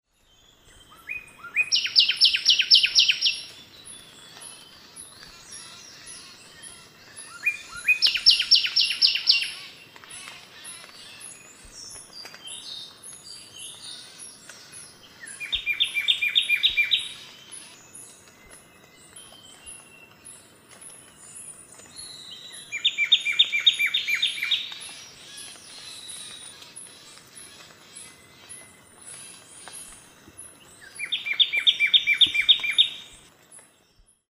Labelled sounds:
Sepia-brown Wren (Cinnycerthia olivascens)
- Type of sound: song
- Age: adult
- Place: Mindo, Pichincha, Ecuador
- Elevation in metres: 2050
- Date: 2020-02-25 09:00